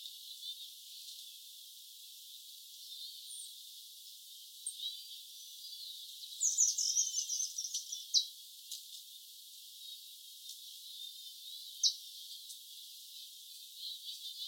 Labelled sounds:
Rusty Flowerpiercer (Diglossa sittoides)
- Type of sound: call